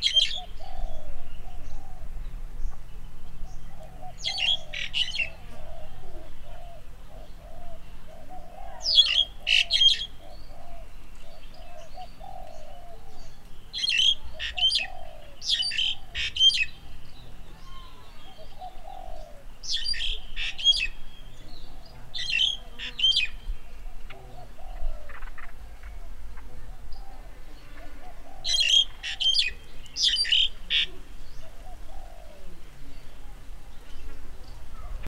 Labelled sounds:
Black-collared Starling (Gracupica nigricollis)
- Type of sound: song